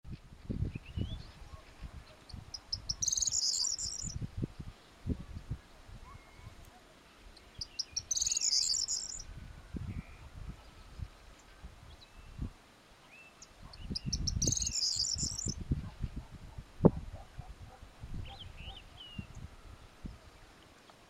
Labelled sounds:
Corn Bunting (Emberiza calandra)
- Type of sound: song
- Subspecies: calandra
- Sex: male
- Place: Toky, Pidvolochys'kyi district, Ternopil's'ka oblast, Ukraine
- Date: 2019-03-31 18:32